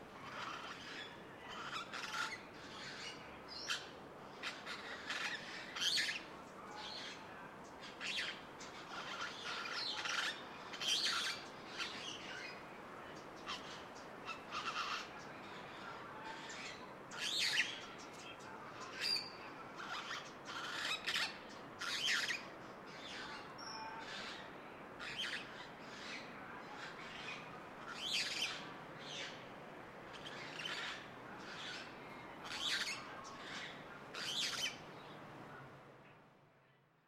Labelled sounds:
Long-tailed Glossy Starling (Lamprotornis caudatus)
- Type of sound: song
- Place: Niamey, Niamey Urban Community, Niger
- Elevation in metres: 200
- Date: 2018-12-09 11:00
- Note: In a garden downtown